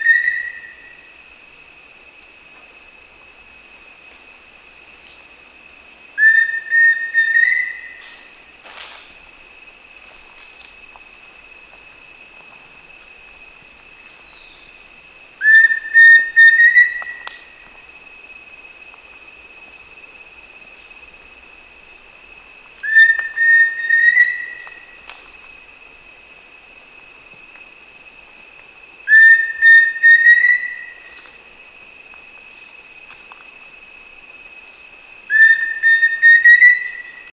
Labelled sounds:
Pheasant Cuckoo (Dromococcyx phasianellus)
- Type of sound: song